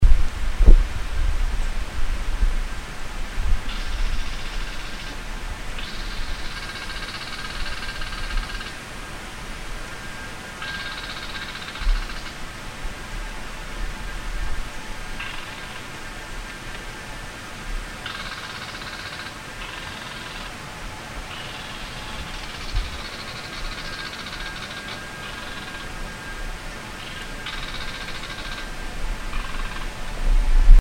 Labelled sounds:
Bay Wren (Cantorchilus nigricapillus)
- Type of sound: song
- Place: Bahía Solano, Choco, Colombia
- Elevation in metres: 70
- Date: 2012-11-22 07:00